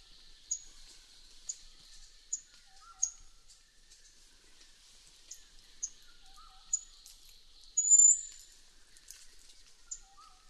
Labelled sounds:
Green Twinspot (Mandingoa nitidula)